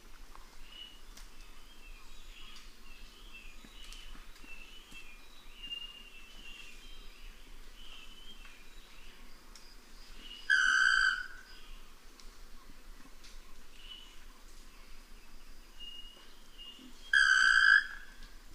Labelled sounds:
Northern Bentbill (Oncostoma cinereigulare)
- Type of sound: call